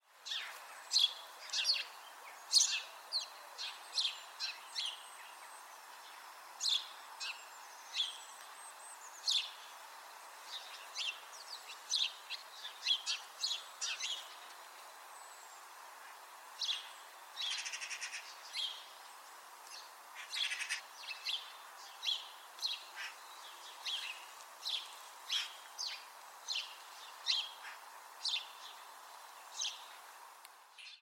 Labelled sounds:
House Sparrow (Passer domesticus)
- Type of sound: call, flock
- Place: Brederolaan, Eindhoven, Noord-Brabant, Netherlands
- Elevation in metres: 20
- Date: 2023-02-07 09:46